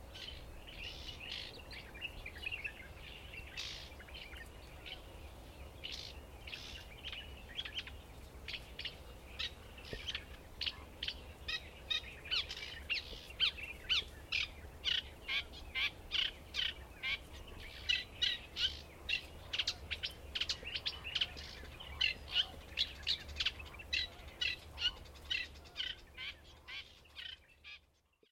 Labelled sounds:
Eurasian Reed Warbler (Acrocephalus scirpaceus)
- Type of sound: song